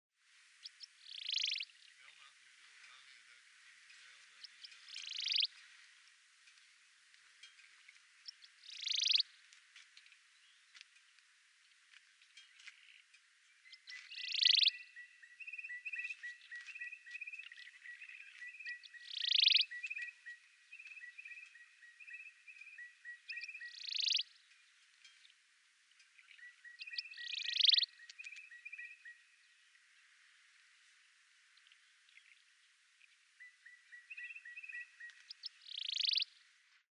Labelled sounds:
Wailing Cisticola (Cisticola lais)
- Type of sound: song
- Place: Memel area, Free State, South Africa
- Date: 2014-10-25 16:00